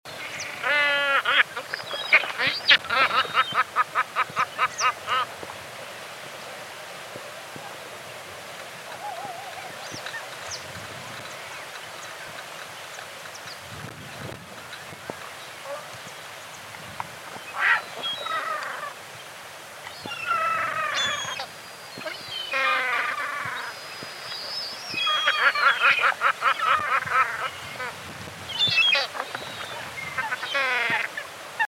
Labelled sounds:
Caspian Gull (Larus cachinnans)
- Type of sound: call
- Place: Dzhankois'kyi district, Crimea, Ukraine
- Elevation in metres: 20
- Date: 2001-08-03 14:00